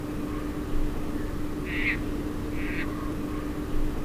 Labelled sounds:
Caspian Tern (Hydroprogne caspia)
- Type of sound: nocturnal flight call
- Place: Plaça Vila VNG - Catalunya, Spain
- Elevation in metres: 20
- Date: 2021-03-31 22:40
- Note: Recorded in vilanova i la geltrú. 500 mts f om the sea. Nocturnal migration